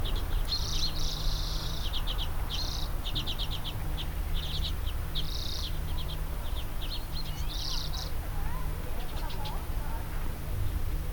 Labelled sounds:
Lesser Redpoll (Acanthis cabaret)
- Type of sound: call, flight call
- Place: Torbiera delle Viote, Provincia autonoma di Trento, Trentino-Alto Adige, Italy
- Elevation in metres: 1600
- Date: 2023-02-17 10:30